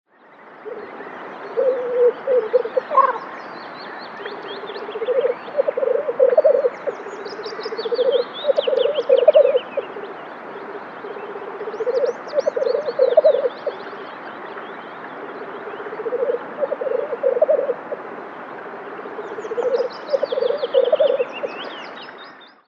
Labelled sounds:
Black Grouse (Lyrurus tetrix)
- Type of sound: song
- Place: Bankend rig, United Kingdom
- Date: 2004-05-02